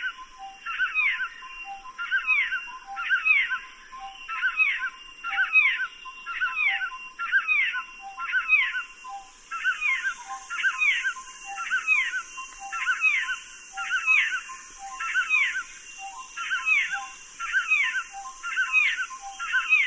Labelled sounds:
Slender-billed Greenbul (Stelgidillas gracilirostris)
- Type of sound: call